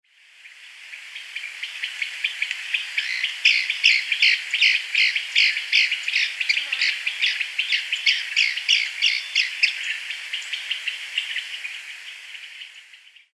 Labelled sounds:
Sclater's Tyrannulet (Phyllomyias sclateri)
- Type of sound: song
- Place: Acambuco, Tartagal, Salta, Argentina
- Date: 2005-07-10